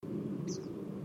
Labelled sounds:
Japanese Wagtail (Motacilla grandis)
- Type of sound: call
- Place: Karuizawa-machi, Nagano-ken, Japan
- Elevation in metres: 900
- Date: 2015-01-18 13:00